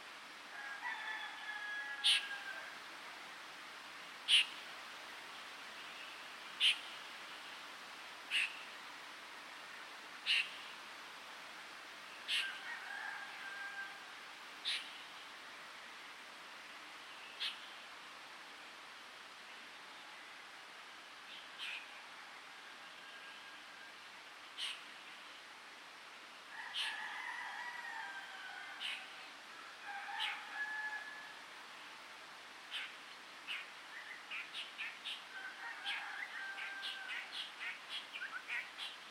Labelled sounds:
Southern Marquesan Reed Warbler (Acrocephalus mendanae)